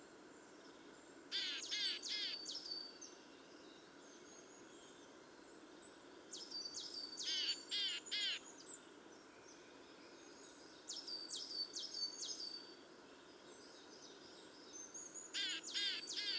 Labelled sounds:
Willow Tit (Poecile montanus)
- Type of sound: call
- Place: Arrondissement de Saint-Jean-de-Maurienne (near Villarodin-Bourget), Savoie, Auvergne-Rhône-Alpes, France
- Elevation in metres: 1900
- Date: 2022-05-28 10:30